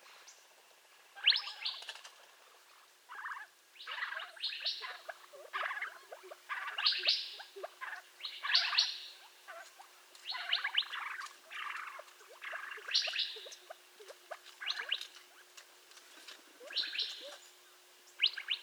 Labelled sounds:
Curve-billed Thrasher (Toxostoma curvirostre)
- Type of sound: dawn calling